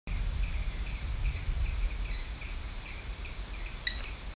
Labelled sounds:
Forest Fody (Foudia omissa)
- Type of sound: call
- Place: Vohiparara Section, Ranomafana National Park, Madagascar
- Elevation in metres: 1100
- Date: 2021-01-13 11:10
- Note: Fast, tetraka-like call. Recorded with an iPhone 6s